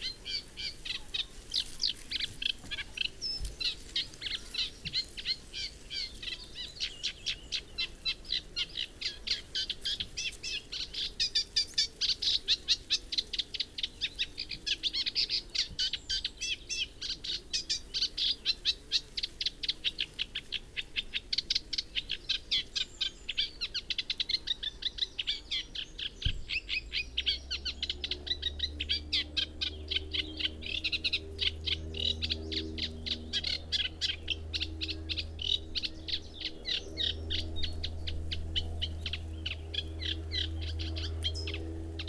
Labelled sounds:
Eurasian Reed Warbler (Acrocephalus scirpaceus)
- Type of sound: song